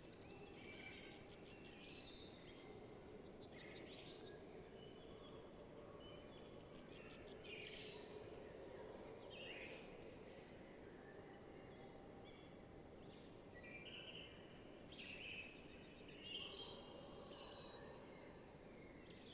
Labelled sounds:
Yellowhammer (Emberiza citrinella)
- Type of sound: song